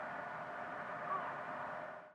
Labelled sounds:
Eurasian Bittern (Botaurus stellaris)
- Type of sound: flight call, nocturnal flight call
- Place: Les Angles, Gard, Occitanie, France
- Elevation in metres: 150
- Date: 2022-03-01 20:00